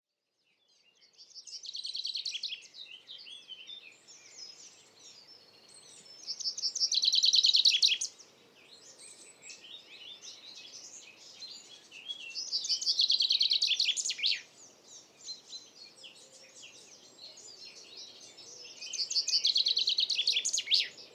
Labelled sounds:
Common Chaffinch (Fringilla coelebs)
- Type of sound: song
- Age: adult
- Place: Arrondissement de Vannes (near Peillac), Morbihan, Brittany, La Garlaie du Plessis, France
- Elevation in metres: 10
- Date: 2024-03-30 08:54